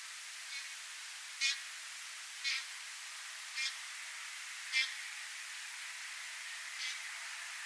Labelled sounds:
Bar-headed Goose (Anser indicus)
- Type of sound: flight call
- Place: Bremerhaven, Bremen, Germany
- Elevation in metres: 10
- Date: 2019-10-14 22:30